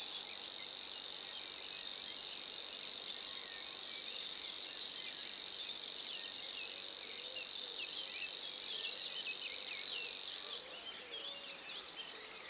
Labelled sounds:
Savi's Warbler (Locustella luscinioides)